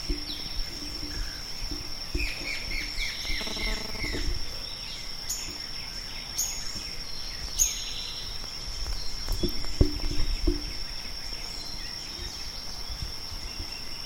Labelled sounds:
Straight-billed Woodcreeper (Dendroplex picus)
- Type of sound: call, song
- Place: Guaduas, Cundinamarca, Colombia
- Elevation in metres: 1200
- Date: 2017-02-12 06:00
- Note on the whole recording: One individual was heard on edge of a small regrown of secundary vegetation. Recording distance was 5 meters